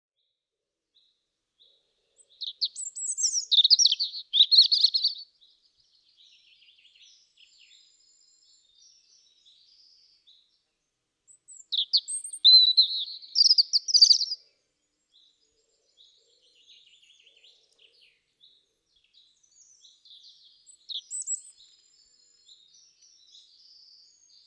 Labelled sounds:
European Robin (Erithacus rubecula)
- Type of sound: song
- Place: Slessberget, Mörkö, Södermanland, Sweden
- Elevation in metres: 50
- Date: 2022-05-22 08:55
- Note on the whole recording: SNR: 68 dB(ISO/ITU) Recorded: General observations: Old coniferous forest with elements of deciduous trees grows in a hilly area. Robin sings from the top of a pine tree. Temperature: 10°C/50 °F. Westerly moderate breeze. Sound classification and rendering: Cramp, S. (ed.) (1988) The Birds of the Western Palearctic, Volume 5: Tyrant Flycatchers to Thrushes. Oxford University Press, Oxford. Other distinguishable species: